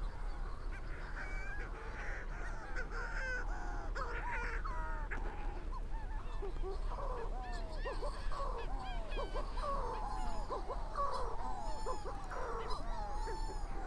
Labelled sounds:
Manx Shearwater (Puffinus puffinus)
- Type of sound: call